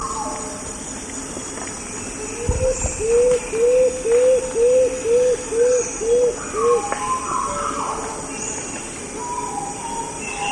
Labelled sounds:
Orange-bellied Fruit Dove (Ptilinopus iozonus)
- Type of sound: song
- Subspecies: humeralis
- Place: Kuala Kencana, Freeport, Papua, Indonesia
- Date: 2002-04-13 08:07